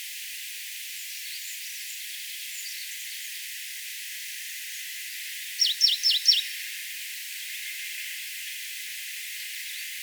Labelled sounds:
Dusky Warbler (Phylloscopus fuscatus)
- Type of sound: song